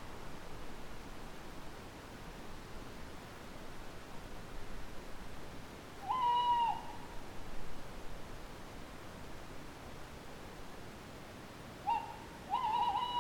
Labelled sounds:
Tawny Owl (Strix aluco)